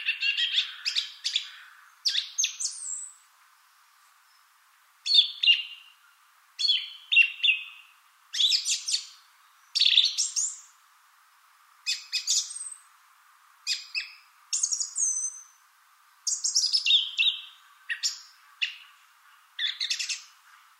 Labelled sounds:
Song Thrush (Turdus philomelos)
- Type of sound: song